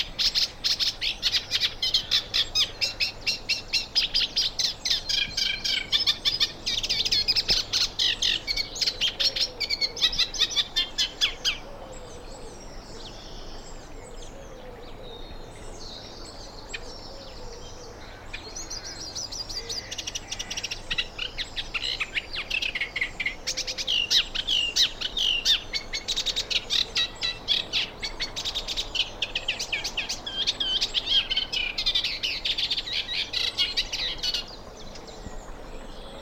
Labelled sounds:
Eurasian Reed Warbler (Acrocephalus scirpaceus)
- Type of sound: song